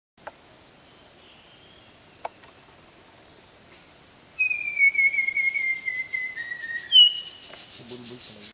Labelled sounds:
Yellowish Bulbul (Hypsipetes everetti)
- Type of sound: song
- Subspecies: everetti
- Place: Tandag, Surigao del Sur, Caraga, Philippines
- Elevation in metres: 260
- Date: 2007-03-28 07:00
- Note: Tropical secondary forest. Bird perched